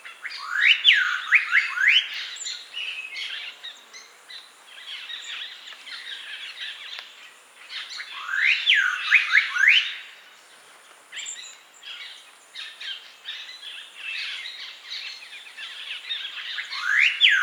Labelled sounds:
Striated Laughingthrush (Grammatoptila striata)
- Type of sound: song